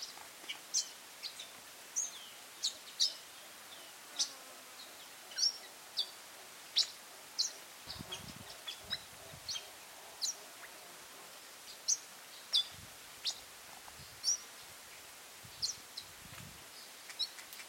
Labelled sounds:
Pin-tailed Whydah (Vidua macroura)
- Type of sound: call